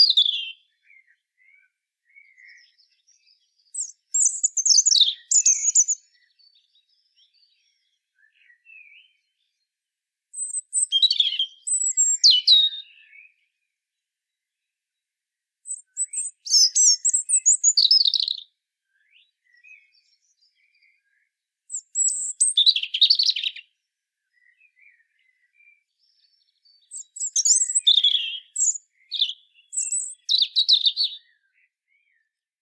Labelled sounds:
European Robin (Erithacus rubecula)
- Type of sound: song